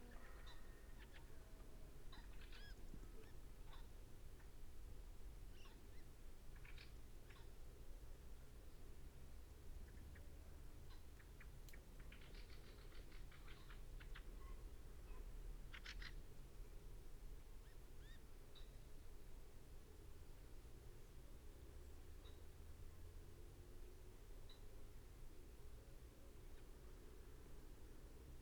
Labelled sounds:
Fieldfare (Turdus pilaris)
- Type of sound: call, flight call
- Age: adult
- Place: Ryedale District, (near West Lutton), North Yorkshire, England, United Kingdom
- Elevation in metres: 100
- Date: 2020-11-28 08:32